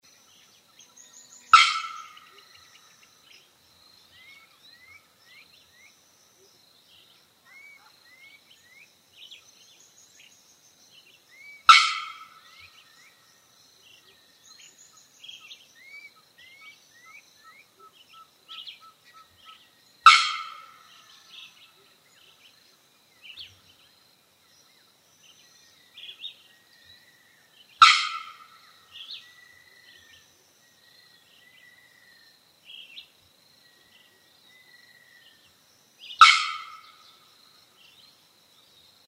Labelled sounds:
Bearded Bellbird (Procnias averano)
- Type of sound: song
- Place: Ribeirão Cancela, Chapada das Mesas National Park, Carolina, Maranhão, Brazil
- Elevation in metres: 300
- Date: 2015-10-10 05:30